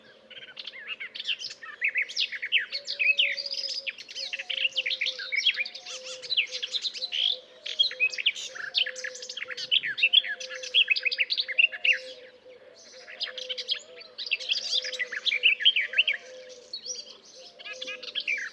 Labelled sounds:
Garden Warbler (Sylvia borin)
- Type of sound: song
- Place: Chassey, Côte-d'Or, Bourgogne-Franche-Comté, France
- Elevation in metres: 311
- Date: 2020-05-05 09:38